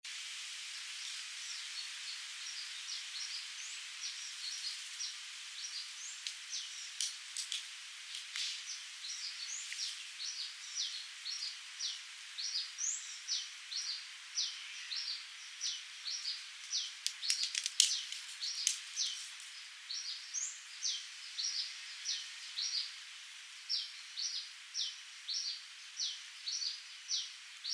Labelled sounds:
Olive-backed Sunbird (Cinnyris jugularis)
- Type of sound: call
- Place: West Coast Park, Singapore
- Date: 2020-03-18 11:10
- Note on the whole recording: Recording captured from the same flock as other calls uploaded at the same location on same day by me. Not sure if the same individual is the main one calling as there were more than 10 birds in the flock